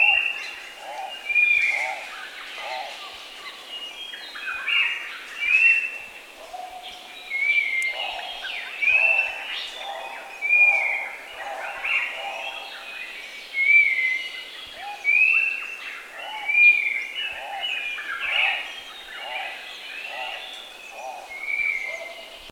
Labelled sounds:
White-chested Alethe (Chamaetylas fuelleborni)
- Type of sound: song